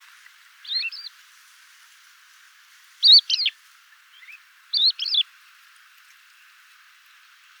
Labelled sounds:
Crested Lark (Galerida cristata)
- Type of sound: flight call
- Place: Castiglione della Pescaia, Provincia di Grosseto, Toscana, Italy
- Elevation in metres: 0
- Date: 2014-10-31 08:00